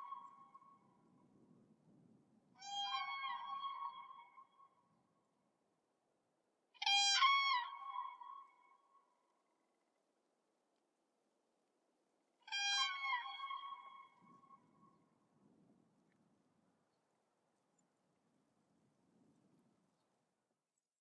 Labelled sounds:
Common Crane (Grus grus)